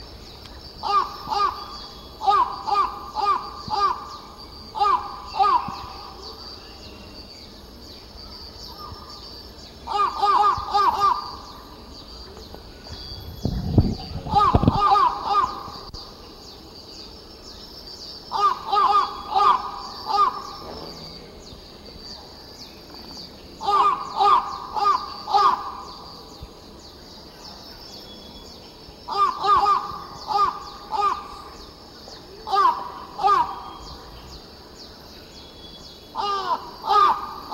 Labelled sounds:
Brown-headed Crow (Corvus fuscicapillus)
- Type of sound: song
- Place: Waropen Atas, Papua, Indonesia
- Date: 2007-05-17 05:25